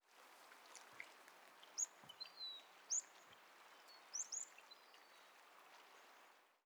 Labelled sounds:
European Rock Pipit (Anthus petrosus)
- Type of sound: flight call
- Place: Sagres, Vila do Bispo, Faro, Portugal
- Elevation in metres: 0
- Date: 2022-11-27 08:00